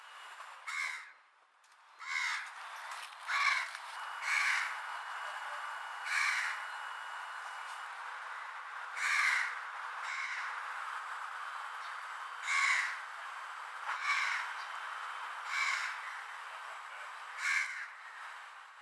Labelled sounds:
House Crow (Corvus splendens)
- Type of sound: call
- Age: adult
- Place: Beira, Beira, Sofala, Mozambique
- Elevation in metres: 10
- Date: 2019-12-12 16:30
- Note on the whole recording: Crows seen and heard calling from exotic trees in private gardens near the sea. There were several crows interacting in the tree. Slight filtering of wind used in the editing